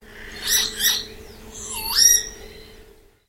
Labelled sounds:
Northern Lapwing (Vanellus vanellus)
- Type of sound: call
- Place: Vuontee, Laukaa, Central Finland, Finland
- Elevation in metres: 90
- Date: 2011-05-11 07:00